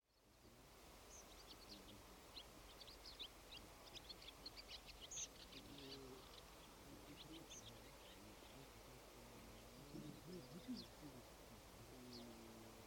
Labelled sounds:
Tree Pipit (Anthus trivialis)
- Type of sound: call
- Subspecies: trivialis
- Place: Mankhan, Khovd, Mongolia
- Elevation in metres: 1300
- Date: 2022-09-03 06:30